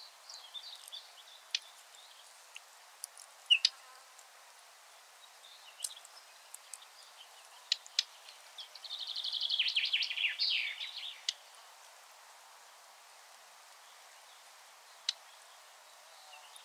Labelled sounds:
Whinchat (Saxicola rubetra)
- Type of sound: alarm call